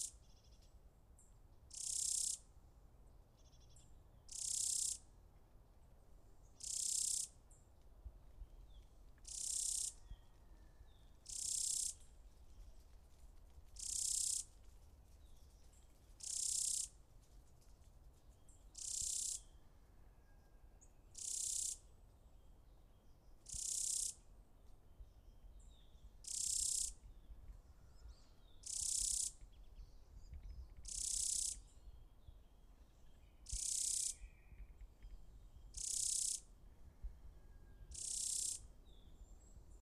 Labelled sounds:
Crescent-chested Warbler (Oreothlypis superciliosa)
- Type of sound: song